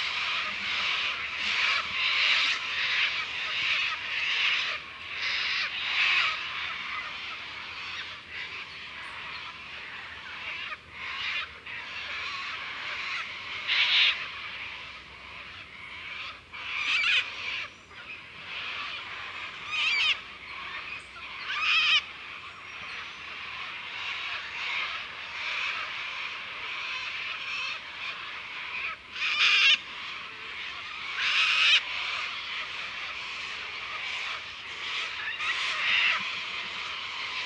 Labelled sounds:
Sulphur-crested Cockatoo (Cacatua galerita)